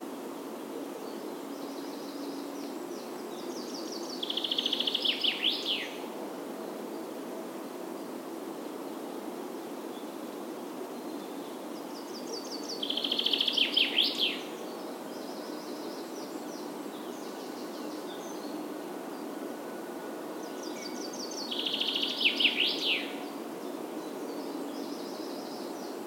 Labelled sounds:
Common Chaffinch (Fringilla coelebs)
- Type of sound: song
- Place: Siebentischwald, Augsburg, Bavarian Swabia, Bavaria, Germany
- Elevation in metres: 500
- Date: 2014-05-26 09:00